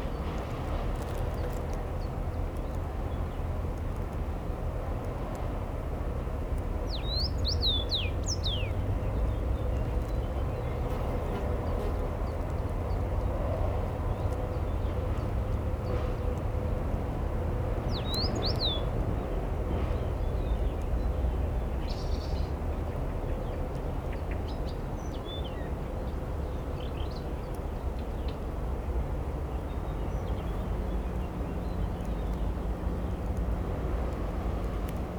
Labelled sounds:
Common Rosefinch (Carpodacus erythrinus)
- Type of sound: song